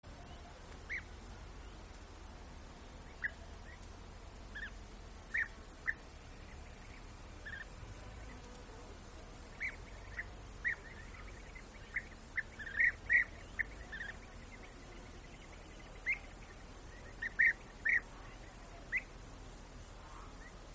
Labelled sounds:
European Bee-eater (Merops apiaster)
- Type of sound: call
- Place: Kozlovskiy rayon, Chuvashia, Russian Federation
- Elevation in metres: 50
- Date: 2015-07-19 11:00